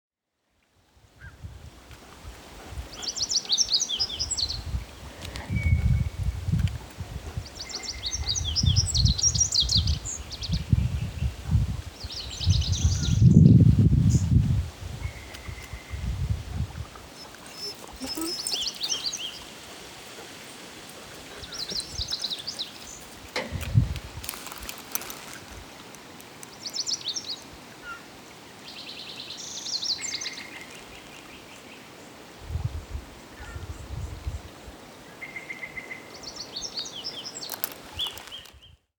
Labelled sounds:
Lazuli Bunting (Passerina amoena)
- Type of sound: song
- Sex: male
- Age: adult
- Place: Hewlett Gulch, Larimer Cty, Colorado, United States
- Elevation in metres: 1700
- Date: 2022-07-11 9:45
- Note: males # 7 and 8